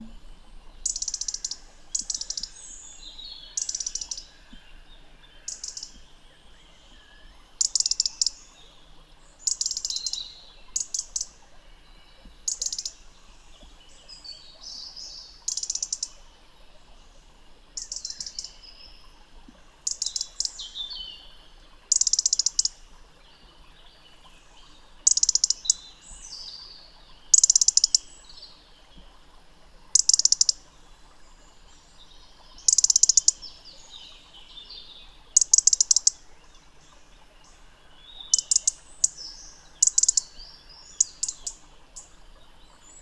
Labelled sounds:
European Robin (Erithacus rubecula)
- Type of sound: call
- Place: Ordizan, Hautes-Pyrénées, Languedoc-Roussillon Midi-Pyrénées, France
- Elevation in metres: 500
- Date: 2016-07-01 06:00
- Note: Recorded with Tascam DR05 and amplified parabole Wildtronics, mono model - Normalized with Audacity - 65 - ORDIZAN, Martimèse - 01/07/2016 6h05 AM